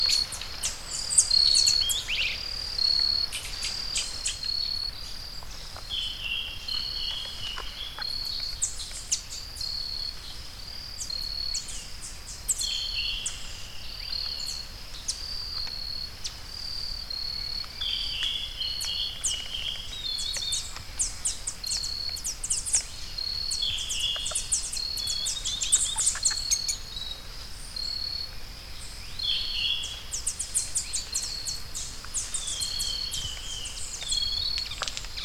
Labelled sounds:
Green-headed Tanager (Tangara seledon)
- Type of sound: call
- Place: Ubatuba - Folha Seca road, Sao Paulo, Brazil
- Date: 2004-07-23 10:45
- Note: ID certainty 100%. (Archiv. tape 322 side B track 1 seq. C)